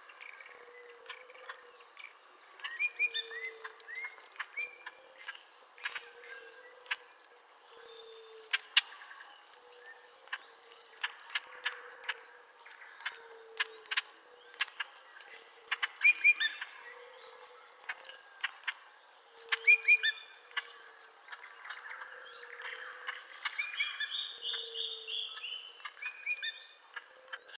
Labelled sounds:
Velvet-fronted Grackle (Lampropsar tanagrinus)